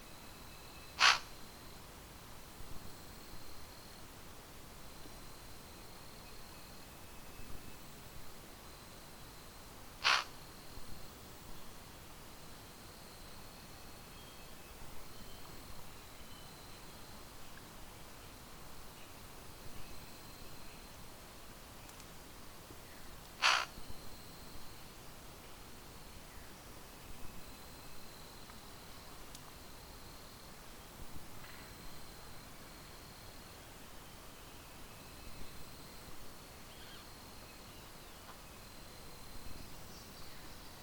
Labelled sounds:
Western Parotia (Parotia sefilata)
- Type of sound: song
- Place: Manyimbou, Arfak, Papua Barat, Indonesia
- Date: 1997-10-18 00:00